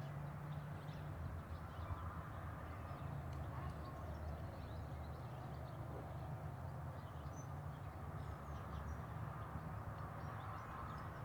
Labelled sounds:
Common Blackbird (Turdus merula)
- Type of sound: song